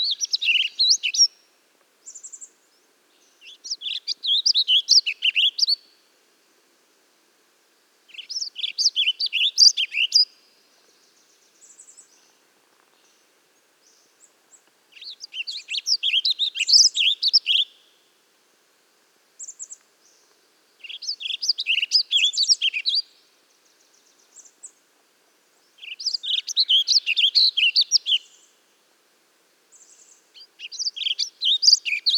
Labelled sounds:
Warbling Vireo (Vireo gilvus)
- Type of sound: song